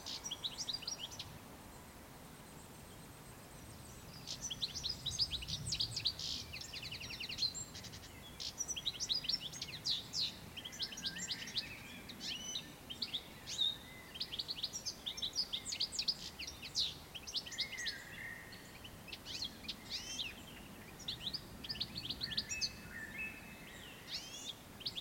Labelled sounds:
European Goldfinch (Carduelis carduelis)
- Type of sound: song